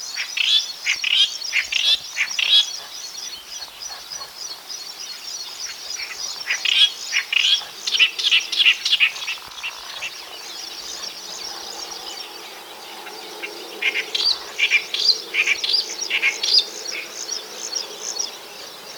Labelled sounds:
Clamorous Reed Warbler (Acrocephalus stentoreus)
- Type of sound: song